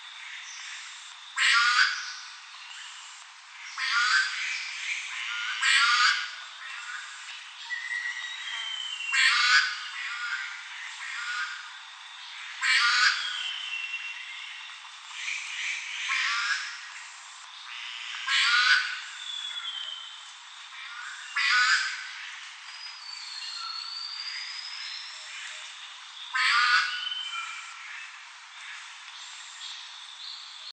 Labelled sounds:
Ratchet-tailed Treepie (Temnurus temnurus)
- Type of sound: song